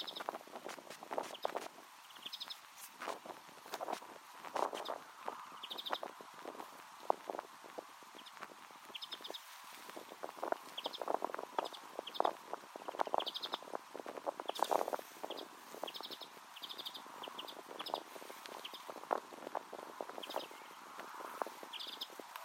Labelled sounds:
European Greenfinch (Chloris chloris)
- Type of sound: song